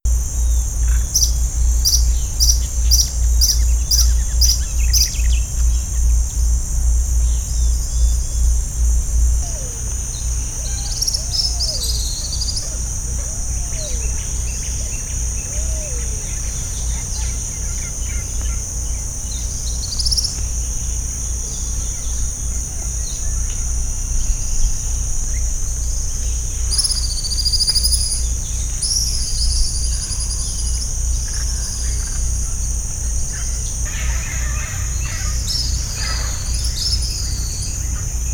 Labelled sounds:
Tropical Kingbird (Tyrannus melancholicus)
- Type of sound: song
- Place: Ammo Ponds near Pipeline Road, Gamboa, Panama
- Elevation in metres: 70
- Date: 2017-12-12 06:35
- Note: An assortment of songs from the same kingbird